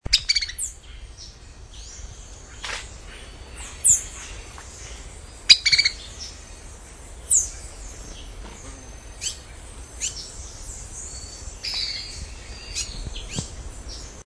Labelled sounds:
Fork-tailed Tody-Tyrant (Hemitriccus furcatus)
- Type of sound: call
- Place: Perequê - Angra dos Reis - RJ, Brazil
- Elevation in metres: 50
- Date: 2007-03-09 10:00